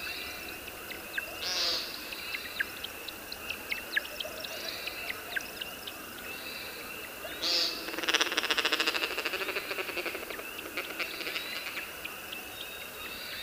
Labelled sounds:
American Woodcock (Scolopax minor)